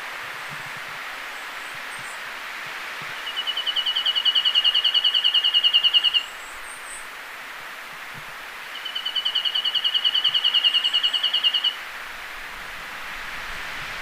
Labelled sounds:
Krüper's Nuthatch (Sitta krueperi)